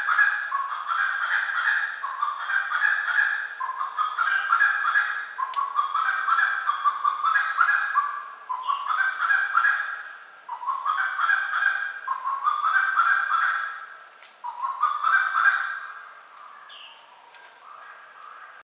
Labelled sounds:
Russet-naped Wood Rail (Aramides albiventris)
- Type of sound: song